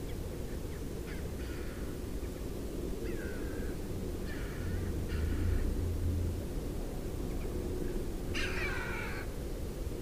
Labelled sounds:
Western Jackdaw (Coloeus monedula)
- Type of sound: call
- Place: Roosendaal, Roosendaal, Noord-Brabant, Netherlands
- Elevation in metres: 10
- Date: 2020-09-13 07:05